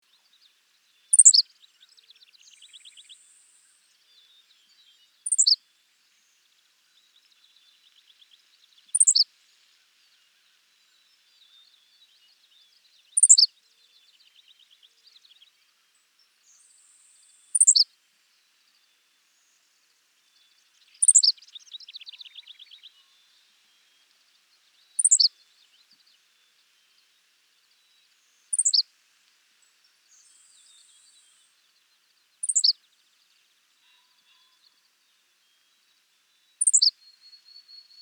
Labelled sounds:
Henslow's Sparrow (Centronyx henslowii)
- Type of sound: song
- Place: Afton State Park, Washington County, Minnesota, United States
- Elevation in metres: 240
- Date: 2016-06-05 5:33
- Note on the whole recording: Singing from a low perch along a prairie trail. Clear and cool morning just after sunrise